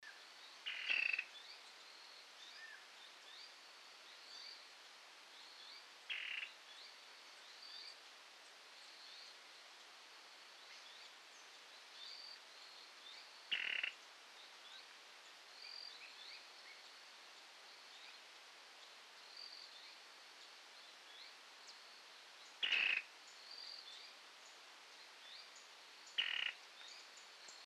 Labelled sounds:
Ochre-faced Tody-Flycatcher (Poecilotriccus plumbeiceps)
- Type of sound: call
- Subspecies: plumbeiceps
- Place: Parque Nacional Calilegua, Ledesma, Jujuy, Argentina
- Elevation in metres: 1500
- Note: Date approx